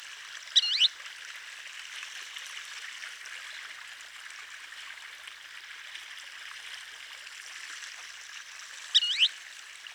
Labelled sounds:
Thick-billed Kingbird (Tyrannus crassirostris)
- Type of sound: call
- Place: San Augustin Etla, camino al bosque, Mexico
- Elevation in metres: 1900
- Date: 2021-02-03 12:00